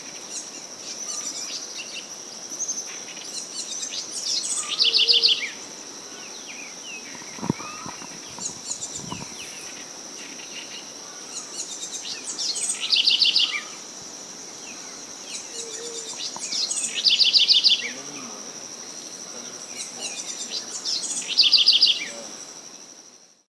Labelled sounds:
House Wren (Troglodytes aedon)
- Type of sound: song